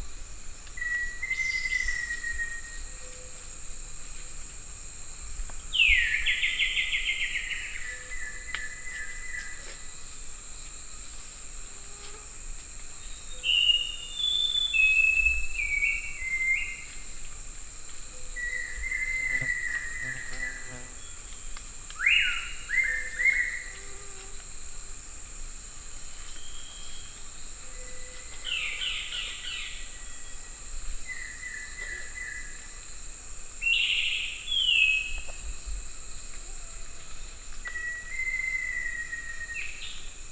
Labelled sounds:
Lawrence's Thrush (Turdus lawrencii)